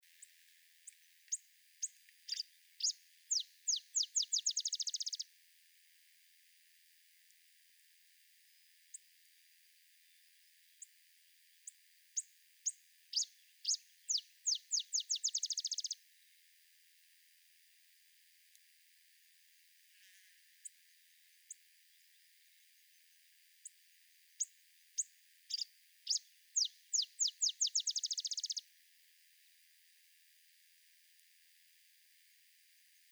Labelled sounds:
Botteri's Sparrow (Peucaea botterii)
- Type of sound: song
- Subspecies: arizonae
- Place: East Turkey Creek outflow, Chiricahua Mountains, Cochise County, Arizona, United States
- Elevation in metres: 1300
- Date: 2010-08-02 06:46
- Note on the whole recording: 1st of long series